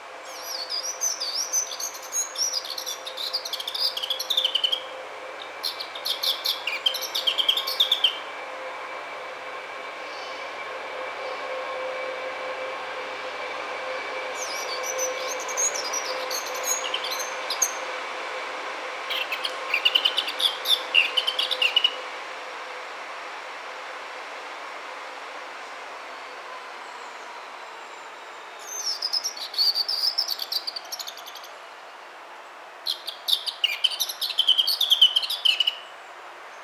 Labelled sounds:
Eurasian Blackcap (Sylvia atricapilla)
- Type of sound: song
- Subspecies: atricapilla
- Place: Lange-Erlen-Park, Basel, Switzerland
- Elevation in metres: 260
- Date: 2010-07-04 12:00
- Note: abberant song of a probably deaf bird – same individual in XC344644, XC344643, XC344642, XC344641